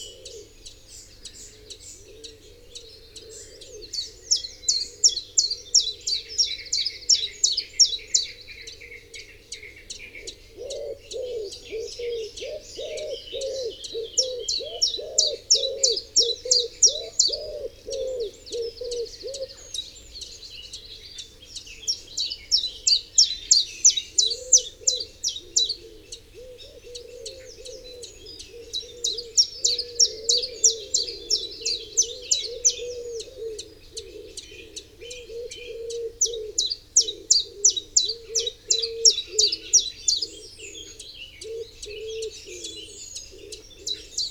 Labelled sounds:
Common Chiffchaff (Phylloscopus collybita)
- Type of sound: song